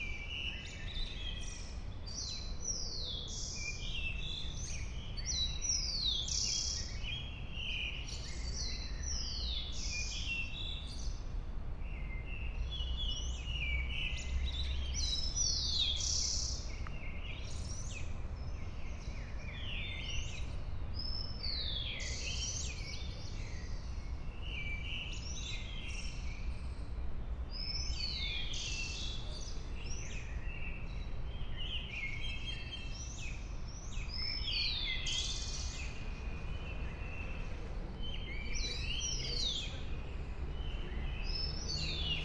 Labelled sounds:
Great Thrush (Turdus fuscater)
- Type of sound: song